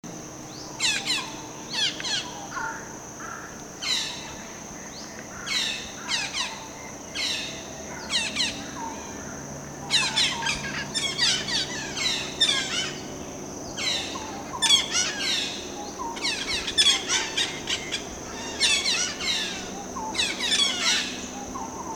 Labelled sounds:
Red-breasted Parakeet (Psittacula alexandri)
- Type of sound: flight call
- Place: Entrance Road, Sakaerat Environmental Research Station, Thailand
- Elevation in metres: 360
- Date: 2014-03-11 16:30